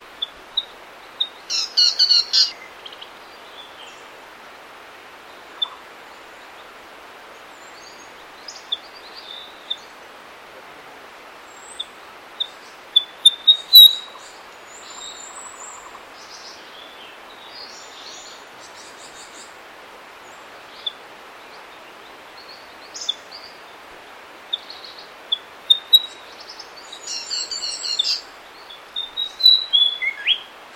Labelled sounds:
Rufous-tailed Fantail (Rhipidura phoenicura)
- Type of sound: call, song
- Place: Gunung Gede National Park, Java, Indonesia
- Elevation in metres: 1800
- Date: 2014-09-30 10:30